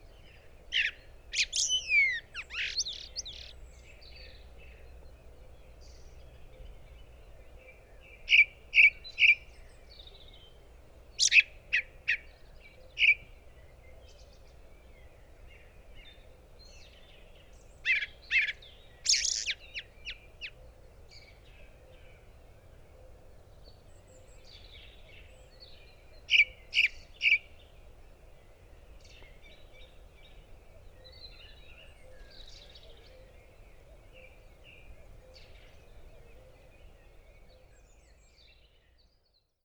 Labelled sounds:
Ring Ouzel (Turdus torquatus)
- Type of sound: song